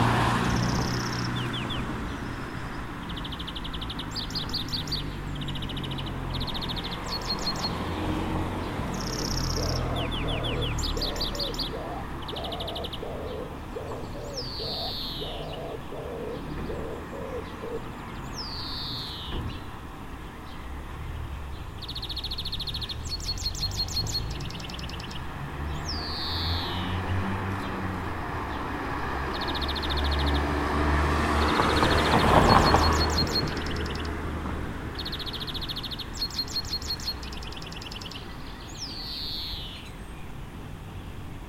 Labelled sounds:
European Greenfinch (Chloris chloris)
- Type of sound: song